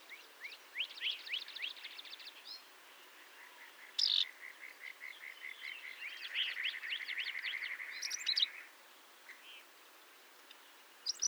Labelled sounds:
House Wren (Troglodytes aedon)